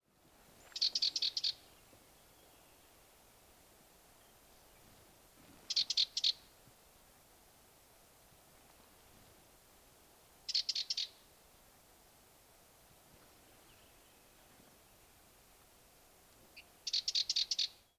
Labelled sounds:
Sardinian Warbler (Curruca melanocephala)
- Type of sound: alarm call, call
- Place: Baix Camp (near Calafat), Tarragona, Catalonia, Spain
- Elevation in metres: 300
- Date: 2022-05-04 08:00